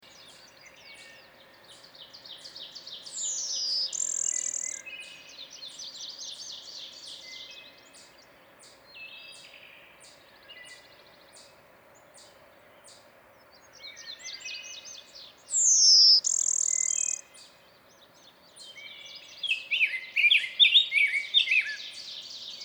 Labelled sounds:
Blue-winged Warbler (Vermivora cyanoptera)
- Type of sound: song
- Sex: male
- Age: adult
- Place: Hudson (near Nashua), Hillsborough County, New Hampshire, United States
- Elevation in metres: 70
- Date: 2020-05-21 07:30